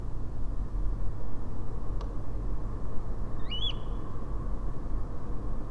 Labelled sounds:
Eurasian Oystercatcher (Haematopus ostralegus)
- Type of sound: nocturnal flight call
- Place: Rosslare Harbour, Wexford, County Wexford, Ireland
- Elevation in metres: 20
- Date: 2022-09-17 01:00